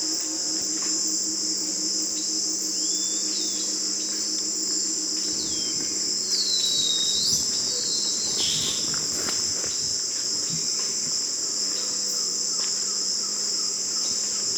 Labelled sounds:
Black-girdled Barbet (Capito dayi)